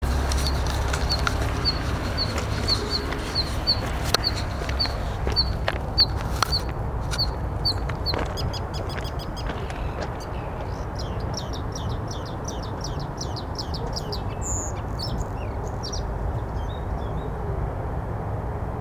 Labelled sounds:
Bluethroat (Luscinia svecica)
- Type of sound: song
- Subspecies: volgae
- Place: Cheboksary, Gorod Cheboksary, Chuvashia, Russian Federation
- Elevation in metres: 60
- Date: 2018-05-15 08:30